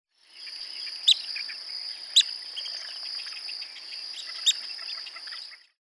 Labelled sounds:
Long-billed Dowitcher (Limnodromus scolopaceus)
- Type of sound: flight call
- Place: Viera Wetlands, Florida, United States
- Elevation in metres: 10
- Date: 2014-04-06 08:06
- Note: on mudflats created by drying up sewage ponds